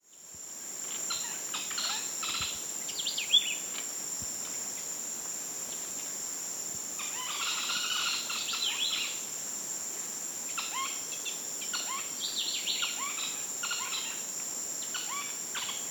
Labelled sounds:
Olive-backed Foliage-gleaner (Automolus infuscatus)
- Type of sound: call
- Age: adult
- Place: Cabo Frio camp -- Biological Dynamics of Forest Fragments Project, Brazil
- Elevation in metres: 140
- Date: 2018-07-16 08:36